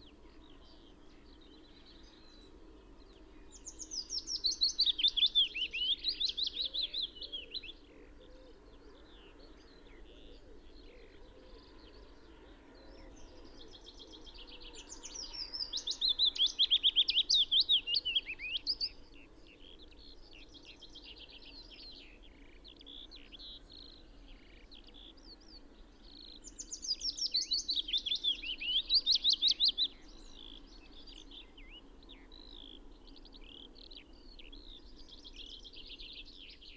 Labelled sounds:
Willow Warbler (Phylloscopus trochilus)
- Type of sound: song